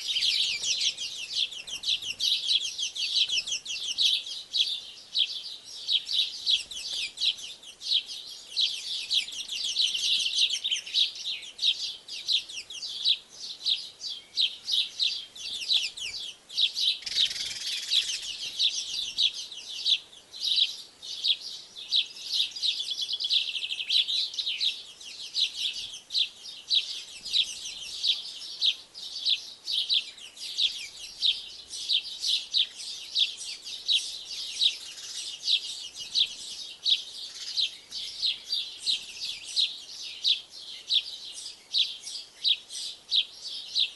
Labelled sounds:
House Sparrow (Passer domesticus)